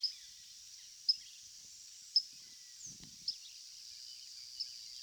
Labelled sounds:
Solitary Sandpiper (Tringa solitaria)
- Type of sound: call
- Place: Doutor Pedrinho, Santa Catarina, Brazil
- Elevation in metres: 500
- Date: 2015-12-17 09:11